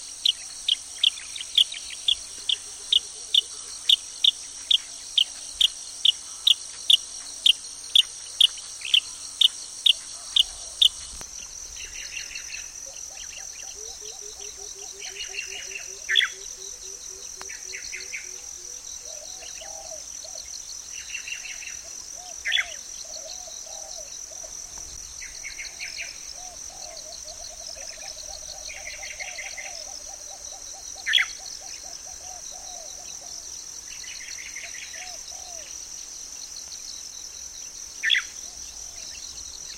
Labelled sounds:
Striated Grassbird (Megalurus palustris)
- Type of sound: song